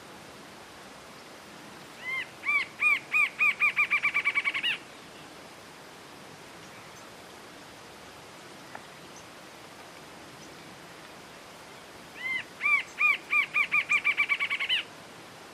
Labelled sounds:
Rufous-winged Antshrike (Thamnophilus torquatus)
- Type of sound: song
- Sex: male
- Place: Sacramento, Minas Gerais, Brazil
- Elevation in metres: 800
- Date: 2013-05-13 09:00